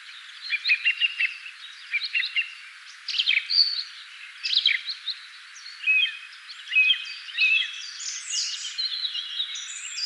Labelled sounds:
Song Thrush (Turdus philomelos)
- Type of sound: song